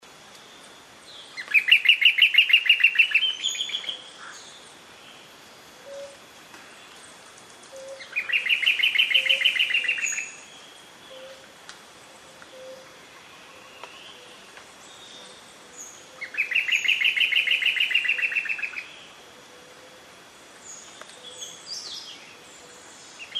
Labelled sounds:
Dusky Antbird (Cercomacroides tyrannina)
- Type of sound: song
- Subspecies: tyrannina
- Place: Hacienda La Clementina, Los Ríos, Ecuador
- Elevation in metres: 50
- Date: 2011-07-04 11:10